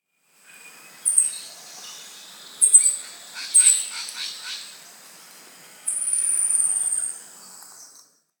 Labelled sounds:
Blue-faced Parrotfinch (Erythrura trichroa)
- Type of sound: call, song
- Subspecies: sigillifer
- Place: Mount Lewis National Park, Queensland, Australia
- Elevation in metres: 1100
- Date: 2017-01-19 06:30